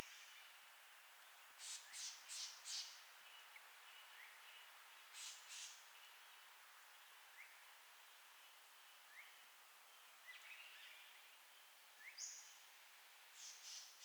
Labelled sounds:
Gilbert's Honeyeater (Melithreptus chloropsis)
- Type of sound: call, song
- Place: Donnelly River, Shire of Nannup, Western Australia, Australia
- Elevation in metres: 260
- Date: 2017-07-07 09:00
- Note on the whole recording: Loose group of 3 foraging in karri trees. Small burst of piping song at 0:42. Some frog calls in background